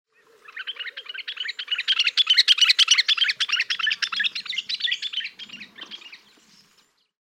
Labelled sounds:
Common Bulbul (Pycnonotus barbatus)
- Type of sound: call, interaction calls
- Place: Melka Ghebdu, Ethiopia
- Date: 2015-12-04 8:30